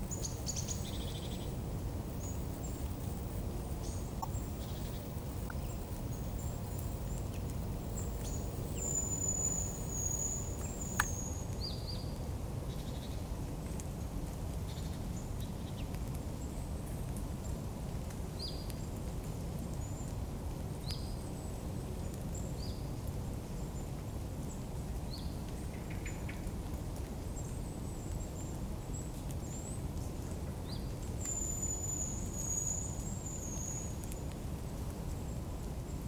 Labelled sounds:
Hazel Grouse (Tetrastes bonasia)
- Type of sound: call